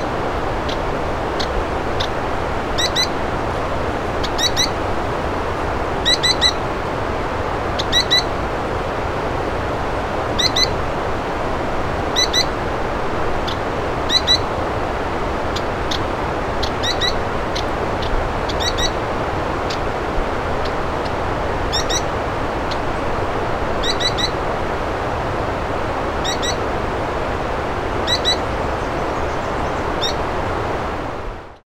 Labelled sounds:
Azara's Spinetail (Synallaxis azarae)
- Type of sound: call?